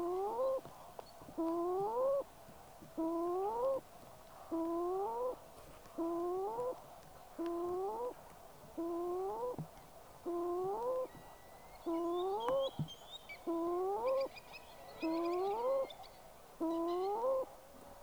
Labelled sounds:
Common Diving Petrel (Pelecanoides urinatrix)
- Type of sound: song